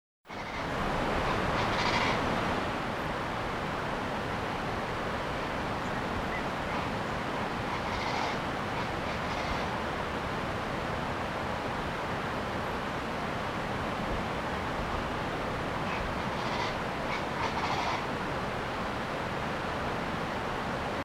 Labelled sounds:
Colombian Chachalaca (Ortalis columbiana)
- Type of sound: call
- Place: Alrededores de Toche, Cajamarca, Tolima, Colombia
- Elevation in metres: 2000
- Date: 1998-08-15 12:37